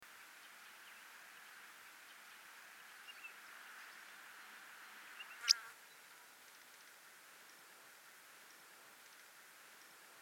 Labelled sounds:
Buffy Pipit (Anthus vaalensis)
- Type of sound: call
- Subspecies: vaalensis
- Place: Matatiele reserve mid elevation, Matatiele Local Municipality, Alfred Nzo, Eastern Cape, South Africa
- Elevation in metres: 1900
- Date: 2019-11-12 13:12
- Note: A pair of large, plain-backed pipits seen in short grass but flew off before I had good enough views for ID. The single call note seems to be almost identical to those on XC508705 which were identified as belonging to Buffy Pipit